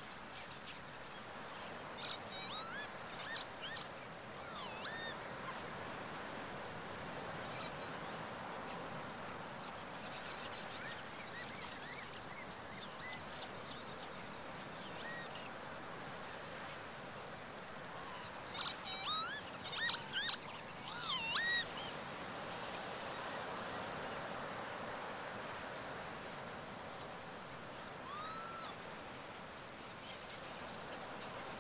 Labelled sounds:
Northern Lapwing (Vanellus vanellus)
- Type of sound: nocturnal flight call